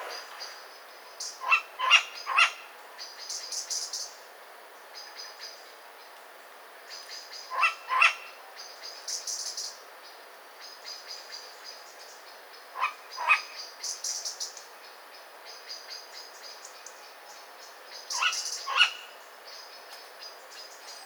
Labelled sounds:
Tawny Owl (Strix aluco)
- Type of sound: call
- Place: Ervedal, Avis, Portalegre, Portugal
- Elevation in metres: 200
- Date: 2022-09-19 06:00